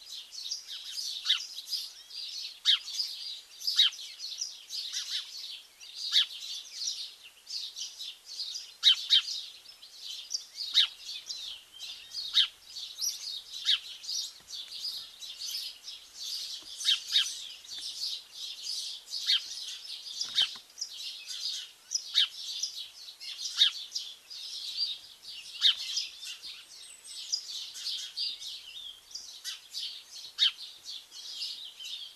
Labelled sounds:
House Sparrow (Passer domesticus)